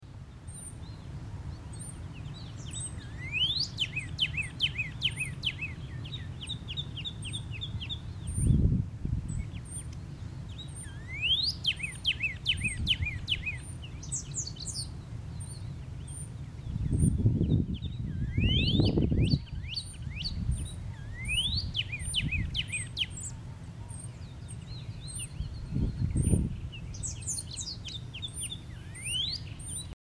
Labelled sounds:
Vermilion Cardinal (Cardinalis phoeniceus)
- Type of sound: call
- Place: Laguna Las Maritas N.P., Playa El Yaque - Isla Margarita, Venezuela
- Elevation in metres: 0
- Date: 2012-07-13
- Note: adult male calling